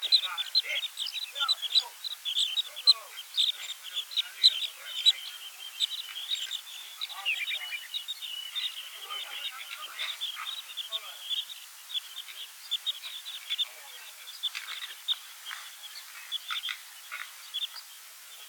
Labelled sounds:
Little Stint (Calidris minuta)
- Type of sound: call
- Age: adult
- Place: Gulf of Mottama (Martaban), Mon State, Myanmar
- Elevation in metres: 10
- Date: 2019-01-21 08:30